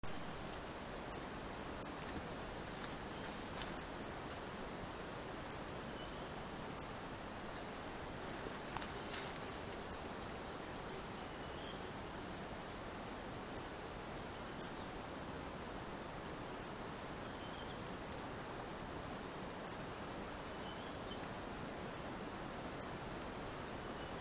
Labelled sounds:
Black-capped Hemispingus (Kleinothraupis atropileus)
- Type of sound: call
- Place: Abriaquí, Antioquia, Colombia
- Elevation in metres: 3000
- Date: 2014-07-15 11:00